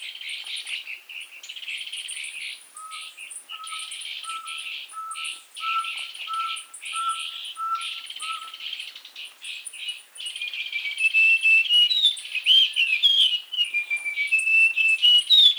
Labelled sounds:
Yungas Pygmy Owl (Glaucidium bolivianum)
- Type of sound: song